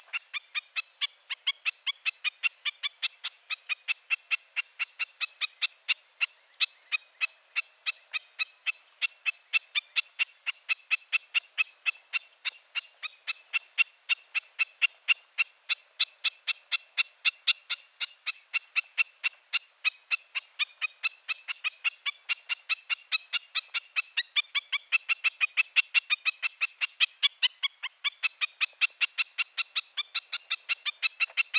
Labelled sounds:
Black-necked Stilt (Himantopus mexicanus)
- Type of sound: alarm call, call
- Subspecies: mexicanus
- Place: Paredones, Ahome, Sinaloa, Mexico
- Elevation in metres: 0
- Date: 2020-07-06 07:00